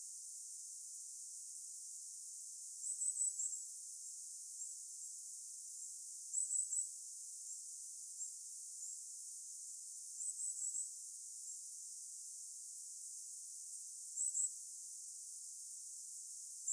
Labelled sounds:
Goldcrest (Regulus regulus)
- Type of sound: call